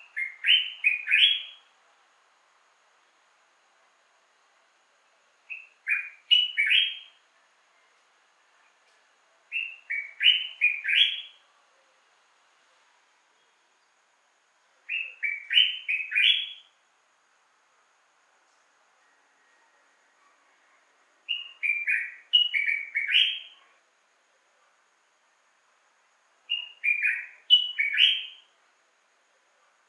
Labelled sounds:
Common Bulbul (Pycnonotus barbatus)
- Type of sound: song